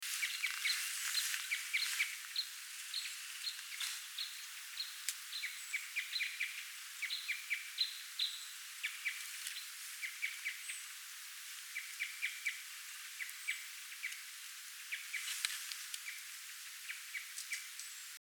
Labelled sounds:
Red Crossbill (Loxia curvirostra)
- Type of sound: flight call
- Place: Biotestjön, near Forsmarks kärnkraftverk, Uppland, Sweden
- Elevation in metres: 50
- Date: 2009-11-08 11:00
- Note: Type X flight calls and type C excitement calls